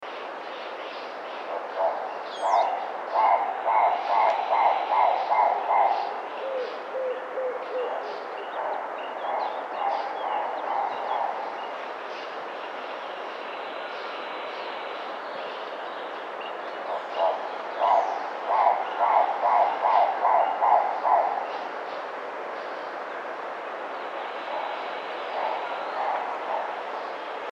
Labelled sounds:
Hartlaub's Turaco (Tauraco hartlaubi)
- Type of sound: song
- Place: Magamba Forest, Mazumbai Forest Reserve, Tanga, Tanzania
- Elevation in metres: 1700
- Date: 2017-10-22 09:37